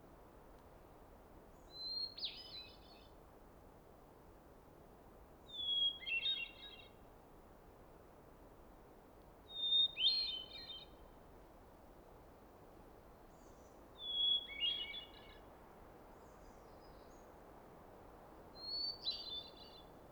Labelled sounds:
Hermit Thrush (Catharus guttatus)
- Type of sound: song